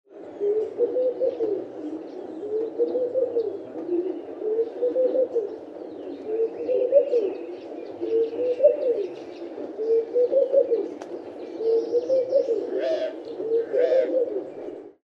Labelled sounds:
Laughing Dove (Spilopelia senegalensis)
- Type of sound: song
- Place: Nylsvley Nature Reserve, Limpopo, South Africa
- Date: 2013-02-02 16:00